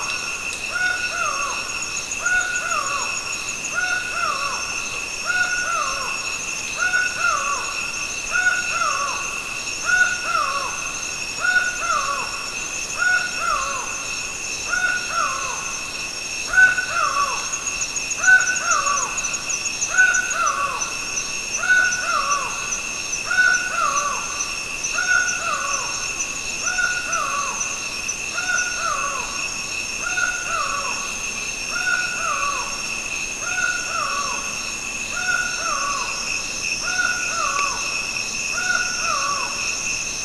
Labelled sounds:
Laughing Falcon (Herpetotheres cachinnans)
- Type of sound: song